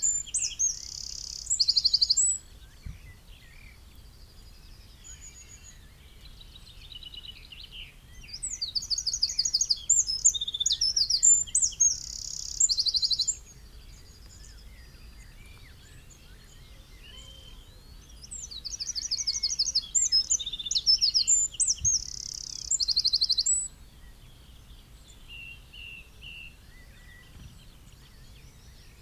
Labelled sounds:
Eurasian Wren (Troglodytes troglodytes)
- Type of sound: song